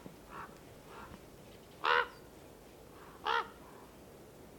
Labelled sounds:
Northern Raven (Corvus corax)
- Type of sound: flight call
- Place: Gmina Krzemieniewo (near Bojanice), leszczyński, Wielkopolskie, Poland
- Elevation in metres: 100
- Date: 2021-12-28 08:10
- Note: Small village adjacent to the coniferous forest. Recorder Zoom H5 + Sennheiser MKE 600. No edit